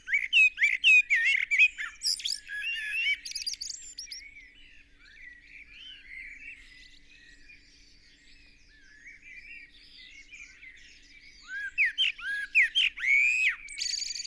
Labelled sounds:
Common Blackbird (Turdus merula)
- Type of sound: song